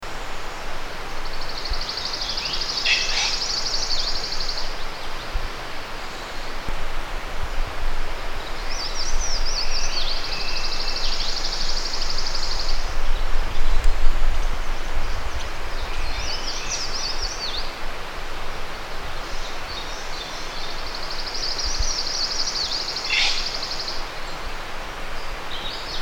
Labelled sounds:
Golden Pheasant (Chrysolophus pictus)
- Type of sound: call
- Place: Foping Nature Reserve, Qinling Mountains, Shaanxi, China
- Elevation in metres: 1650
- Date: 2012-05-22 12:00